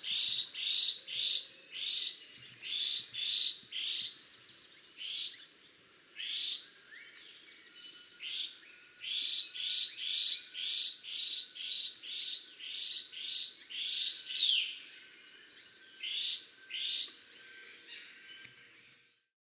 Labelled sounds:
Buff-breasted Babbler (Pellorneum tickelli)
- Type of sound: call